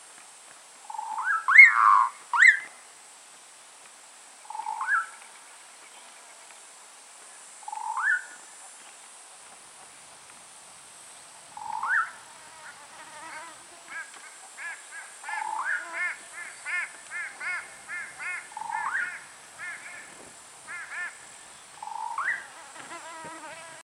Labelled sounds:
Slate-colored Boubou (Laniarius funebris)
- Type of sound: call